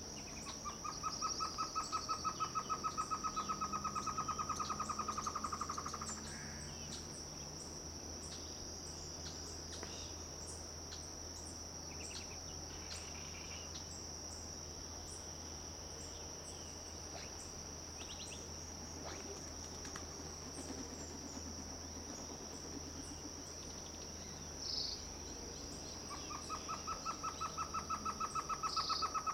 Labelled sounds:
Great Antshrike (Taraba major)
- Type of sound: song